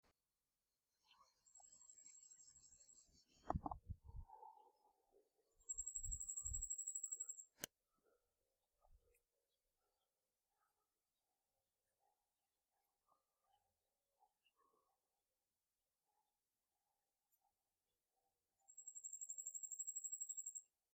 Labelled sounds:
Eurasian Wryneck (Jynx torquilla)
- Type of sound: begging call
- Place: Piedimonte Matese, Caserta, Campania, Italy
- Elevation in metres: 170
- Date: 2014-08-02 16:30